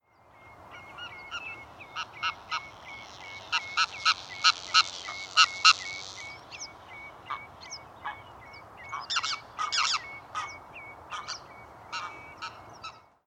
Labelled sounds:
Lesser White-fronted Goose (Anser erythropus)
- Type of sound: call
- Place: Ammarnas, Swedish Lapland, Sweden
- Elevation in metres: 420
- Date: 2020-05-31 20:30